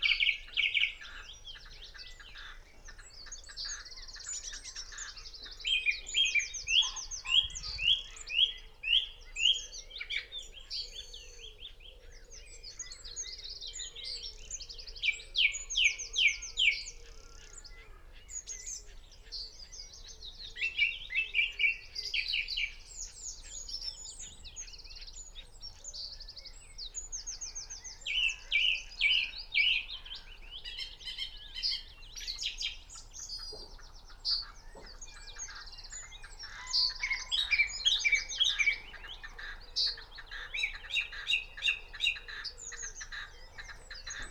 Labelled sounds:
Song Thrush (Turdus philomelos)
- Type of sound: song